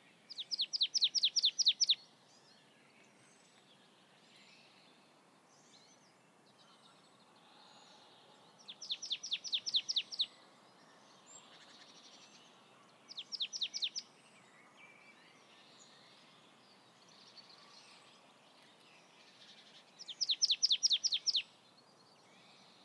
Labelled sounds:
Marsh Tit (Poecile palustris)